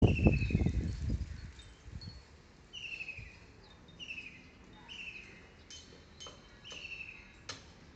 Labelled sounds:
White-throated Kingfisher (Halcyon smyrnensis)
- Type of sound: call
- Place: Maval land, Talegaon Dabhade, Maharastra, India
- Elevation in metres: 600
- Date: 2017-06-27 16:30